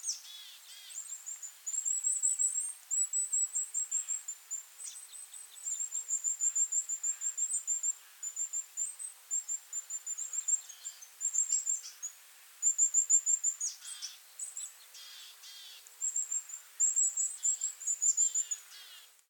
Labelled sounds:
Willow Tit (Poecile montanus)
- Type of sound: call